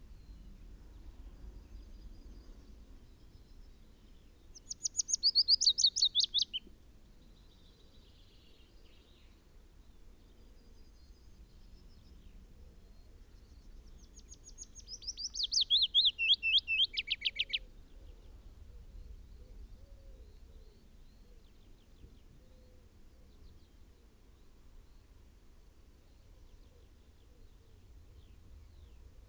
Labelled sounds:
Willow Warbler (Phylloscopus trochilus)
- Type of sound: song